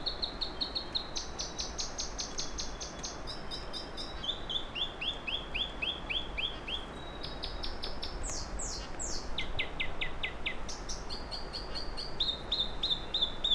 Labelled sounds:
South Island Robin (Petroica australis)
- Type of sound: song